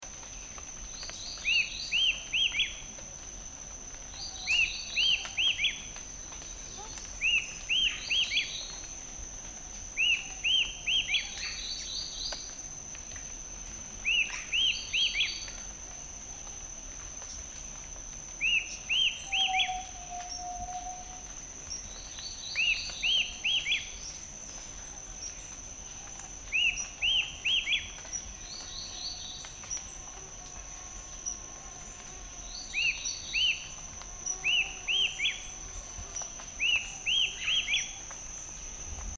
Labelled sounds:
Rufous-tailed Attila (Attila phoenicurus)
- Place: RPPN Volta Velha - Sede, Brazil
- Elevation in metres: 10
- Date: 2021-01-11 07:30